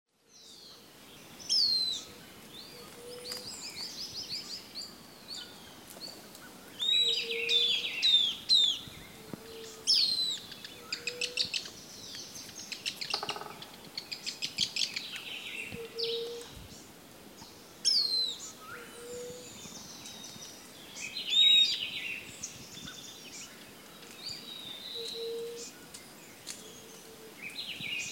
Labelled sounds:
Southern Beardless Tyrannulet (Camptostoma obsoletum)
- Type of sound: song
- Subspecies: sclateri
- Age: adult
- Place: Reserva Natural La Ceiba (Zapotillo - Loja) El Oro de Pilares, Ecuador
- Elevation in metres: 380
- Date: 2015-08-05 08:00